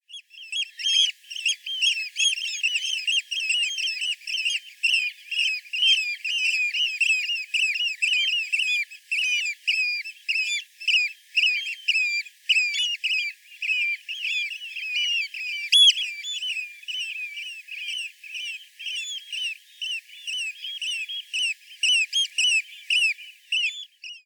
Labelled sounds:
Eurasian Oystercatcher (Haematopus ostralegus)
- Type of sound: call
- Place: Helmsand, Elpersbüttel, Dithmarschen, Germany
- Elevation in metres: 0
- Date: 2012-08-24